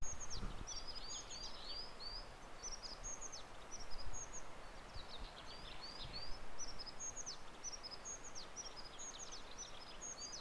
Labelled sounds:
European Crested Tit (Lophophanes cristatus)
- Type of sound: song
- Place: Great Britain, Highland Council, Scotland, United Kingdom
- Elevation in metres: 10
- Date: 2022-02-13 09:00
- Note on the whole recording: Recorded using Tascam DR-07X